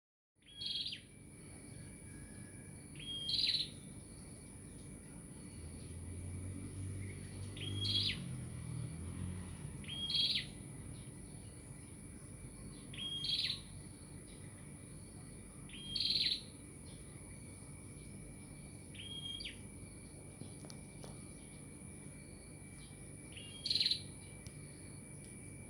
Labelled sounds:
Ashy Tailorbird (Orthotomus ruficeps)
- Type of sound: duet
- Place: Sumatra, Kabupaten Pelalawan, Riau, Indonesia
- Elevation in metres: 30
- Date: 2020-12-27 08:00
- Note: Duet call. Male started with high pitch call, immediately responded by female